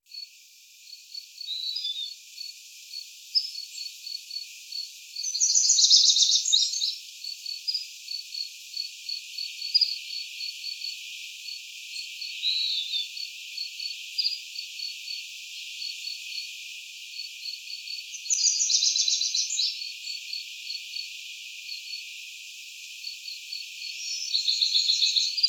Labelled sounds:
Lazuli Bunting (Passerina amoena)
- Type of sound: song
- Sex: male
- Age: adult
- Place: Myrtle Point, Coos County, Oregon, United States
- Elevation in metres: 20
- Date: 2021-06-20 16:26